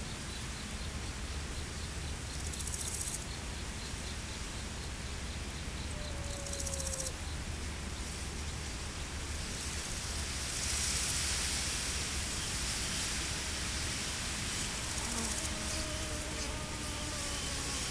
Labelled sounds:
Chrysochraon dispar
- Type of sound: calling song